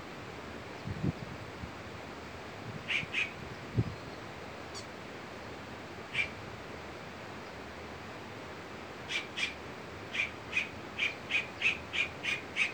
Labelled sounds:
Northern Mountain Cacique (Cacicus leucoramphus)
- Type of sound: song